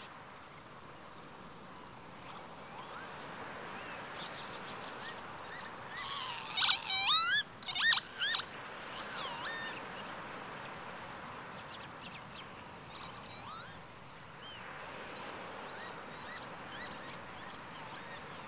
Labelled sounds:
Northern Lapwing (Vanellus vanellus)
- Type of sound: nocturnal flight call